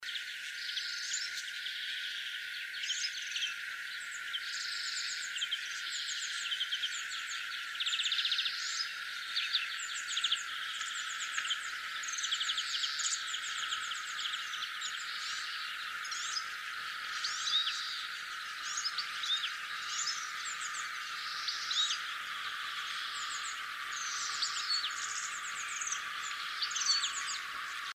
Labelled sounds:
European Serin (Serinus serinus)
- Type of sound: call
- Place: paseo de san juan de aznalfarache, sevilla, andalucía, Spain
- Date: 2015-04-11